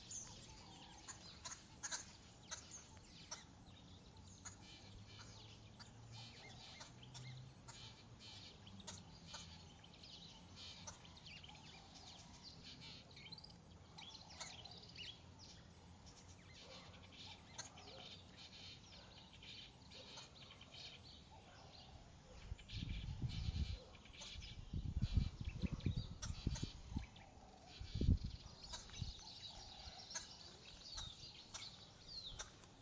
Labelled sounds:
Green Wood Hoopoe (Phoeniculus purpureus)
- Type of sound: call
- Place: Fleurdal suburb garden, Bloemfontein, Free State, South Africa
- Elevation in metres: 1500
- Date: 2018-04-02 09:00